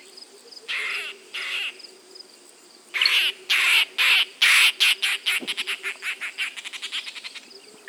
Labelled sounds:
Broad-billed Roller (Eurystomus glaucurus)
- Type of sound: call, flight call
- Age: adult
- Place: Coagri, Quinhámel, Biombo, Guinea-Bissau
- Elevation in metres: 10
- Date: 2023-06-21 09:00